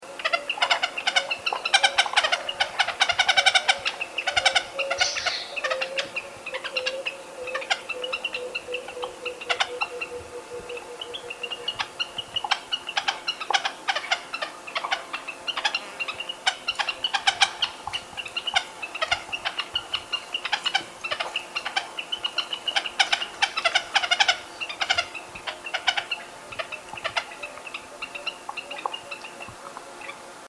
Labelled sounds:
Greater Honeyguide (Indicator indicator)
- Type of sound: call
- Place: Sof Omar, Oromia, Ethiopia
- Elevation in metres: 1200
- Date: 2015-12-14